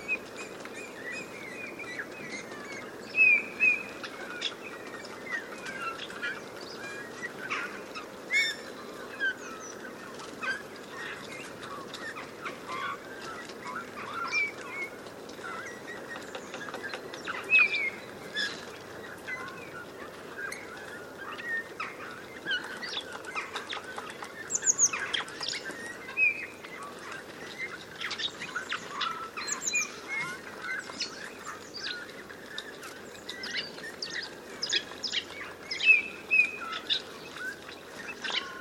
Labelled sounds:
Eurasian Bullfinch (Pyrrhula pyrrhula)
- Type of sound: song